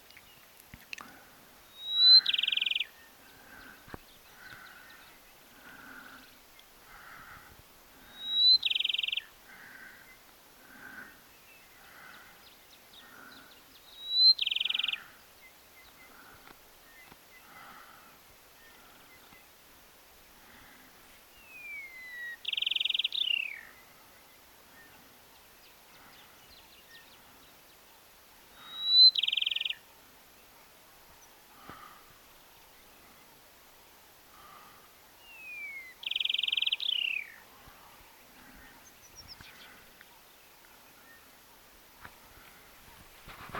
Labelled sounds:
African Rock Pipit (Anthus crenatus)
- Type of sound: song